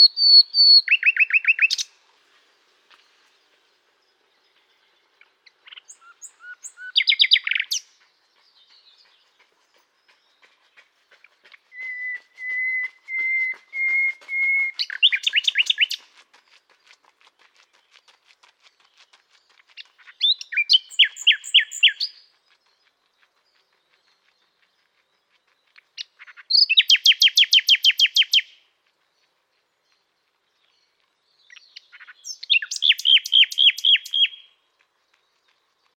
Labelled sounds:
Common Nightingale (Luscinia megarhynchos)
- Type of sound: song